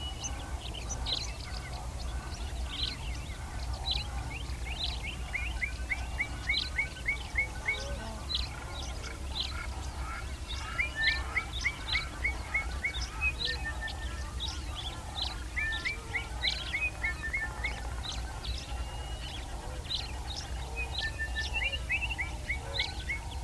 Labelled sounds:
Bokmakierie (Telophorus zeylonus)
- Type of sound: duet